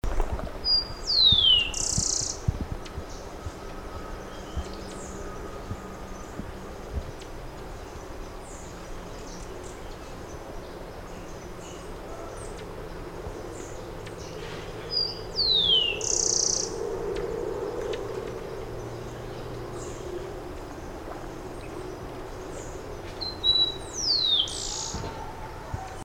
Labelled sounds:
Rufous-collared Sparrow (Zonotrichia capensis)
- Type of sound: song
- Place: Paz de las Aves, Pichincha, Ecuador
- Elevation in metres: 1800
- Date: 2014-07-07 11:00